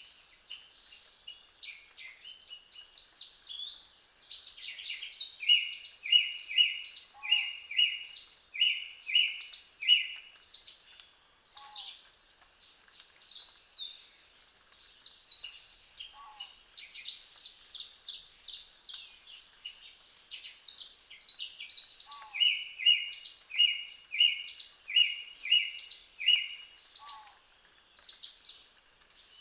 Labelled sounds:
Ochre-breasted Tanager (Chlorothraupis stolzmanni)
- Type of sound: song